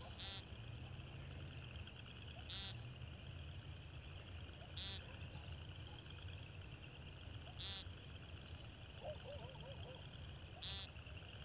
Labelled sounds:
American Woodcock (Scolopax minor)
- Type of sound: call